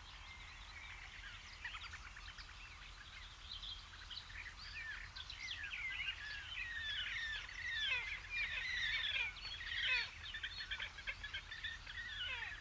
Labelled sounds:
Horned Grebe (Podiceps auritus)